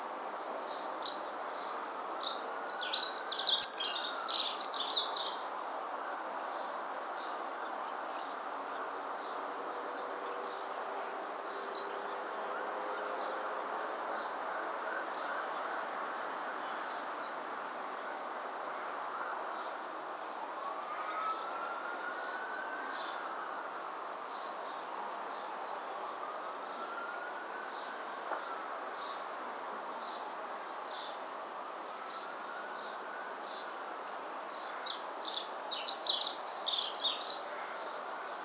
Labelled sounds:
Dunnock (Prunella modularis)
- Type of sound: call, song
- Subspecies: occidentalis
- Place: Knott End-on-Sea, Fylde, Lancashire, England, United Kingdom
- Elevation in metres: 0
- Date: 2019-03-08 08:58